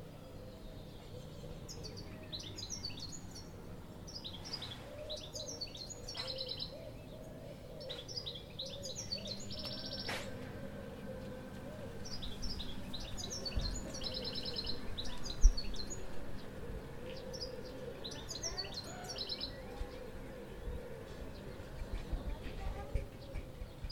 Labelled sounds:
European Goldfinch (Carduelis carduelis)
- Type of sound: song